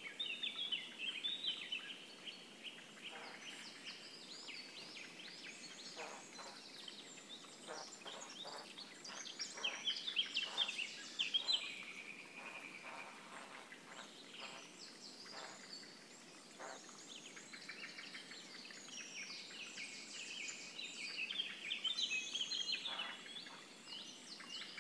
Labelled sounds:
Eurasian Jay (Garrulus glandarius)
- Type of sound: call